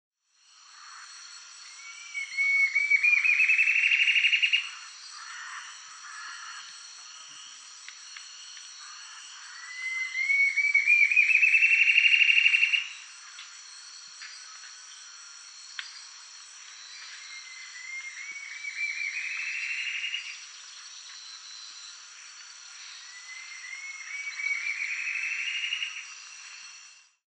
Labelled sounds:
Curve-billed Scythebill (Campylorhamphus procurvoides)
- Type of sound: song
- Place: Mozeskreek area, W Suriname, Suriname
- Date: 2014-03-12 16:30